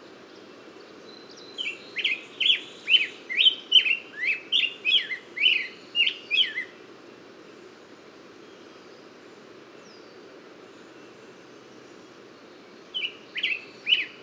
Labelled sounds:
Black-headed Grosbeak (Pheucticus melanocephalus)
- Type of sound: song